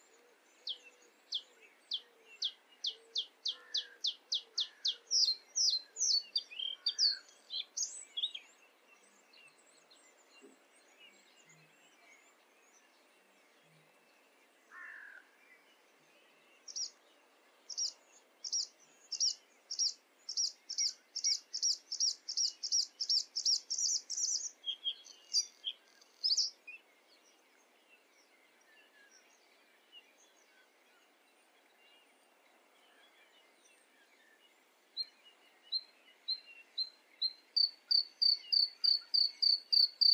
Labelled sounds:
Bluethroat (Luscinia svecica)
- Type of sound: song